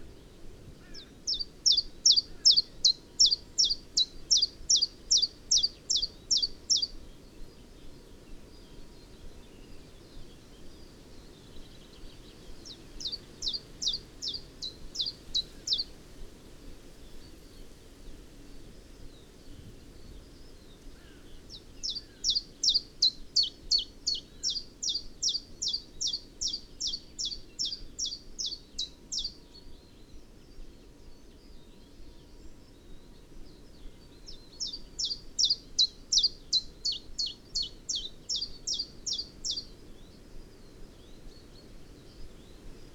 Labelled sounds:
Common Chiffchaff (Phylloscopus collybita)
- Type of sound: song